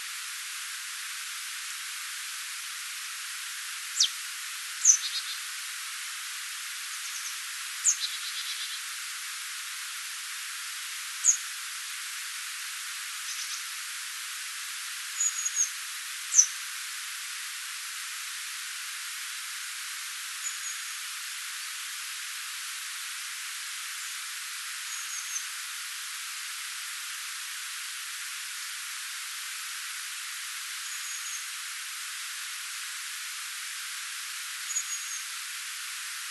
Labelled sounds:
Eurasian Blue Tit (Cyanistes caeruleus)
- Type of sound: alarm call